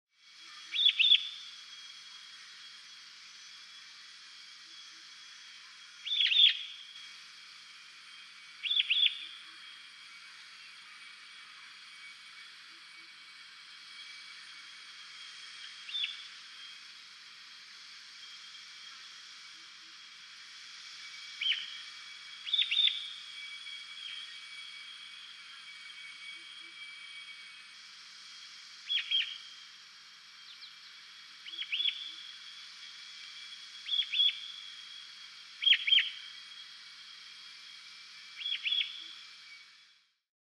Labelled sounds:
Bar-bellied Cuckooshrike (Coracina striata)
- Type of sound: call
- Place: Swamp loop. Taman Negara, Pahang, Malaysia
- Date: 2014-06-05 10:30